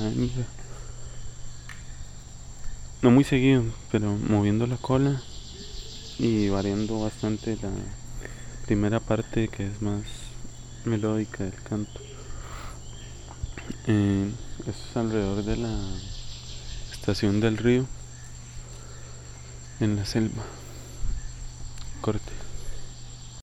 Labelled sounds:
Buff-rumped Warbler (Myiothlypis fulvicauda)
- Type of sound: song